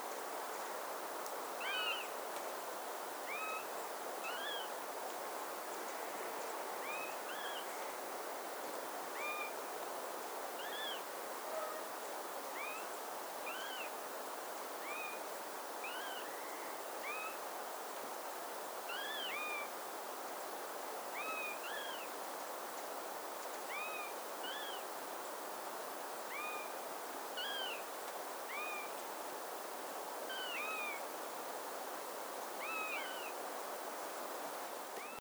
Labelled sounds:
Thick-billed Miner (Geositta crassirostris)